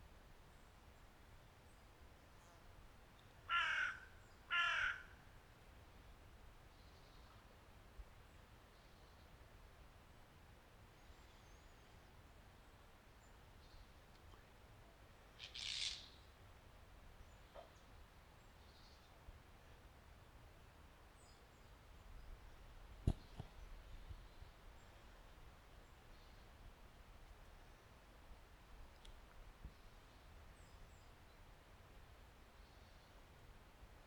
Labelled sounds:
Carrion Crow (Corvus corone)
- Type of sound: call